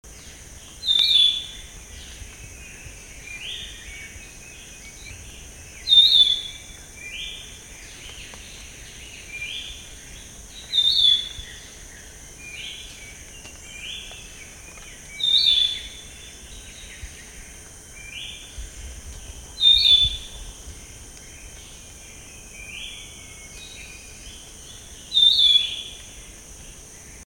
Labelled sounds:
Bornean Black-capped Babbler (Pellorneum capistratoides)
- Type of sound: song
- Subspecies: morrelli
- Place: Danum Valley Field Centre, Danum Valley, Sabah, Borneo, Malaysia